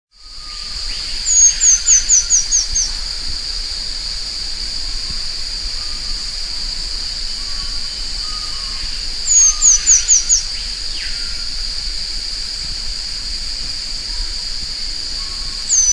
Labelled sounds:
White-eyed Stipplethroat (Epinecrophylla leucophthalma)
- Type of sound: song?
- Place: Pantiacolla Lodge, Manu, Madre de Dios, Peru
- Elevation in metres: 450
- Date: 2010-09-12 07:55